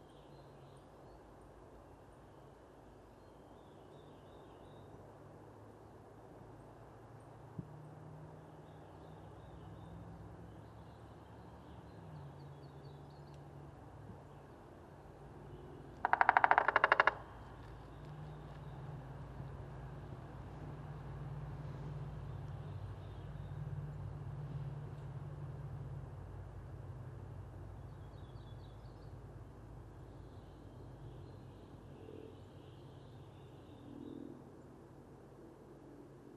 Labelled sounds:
American Three-toed Woodpecker (Picoides dorsalis)